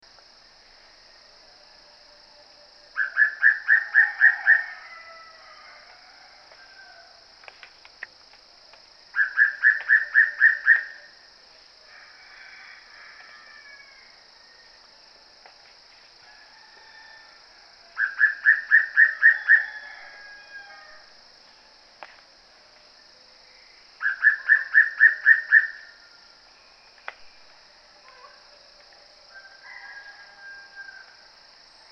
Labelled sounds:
Azure-breasted Pitta (Pitta steerii)
- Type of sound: song
- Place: Rajah Sikatuna NP, Bohol, Philippines
- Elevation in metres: 380
- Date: 2001-02-07 06:02